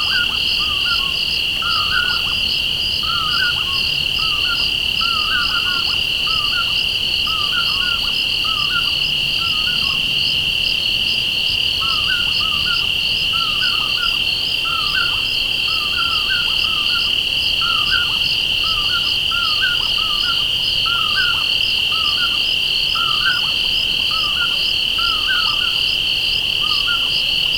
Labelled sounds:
Common Poorwill (Phalaenoptilus nuttallii)
- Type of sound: call